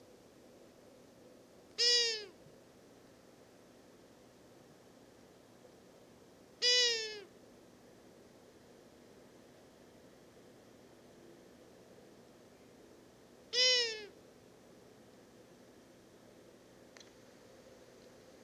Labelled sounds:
Long-eared Owl (Asio otus)
- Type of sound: modulated song, song
- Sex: female, male
- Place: Villepreux, Yvelines, Île-de-France, France
- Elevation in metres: 80
- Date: 2020-04-01 02:30